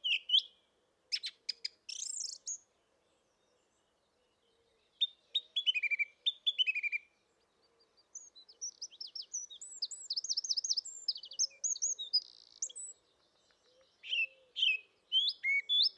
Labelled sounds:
Song Thrush (Turdus philomelos)